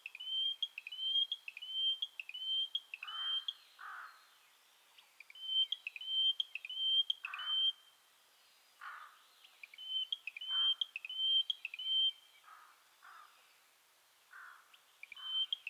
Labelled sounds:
Taiwan Bush Warbler (Locustella alishanensis)
- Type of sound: song